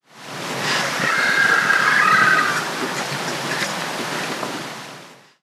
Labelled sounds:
Red-naped Ibis (Pseudibis papillosa)
- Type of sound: flight call
- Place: Bardiya National Park, Bardiya, Lumbini Province, Nepal
- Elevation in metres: 170
- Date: 2023-02-25 13:00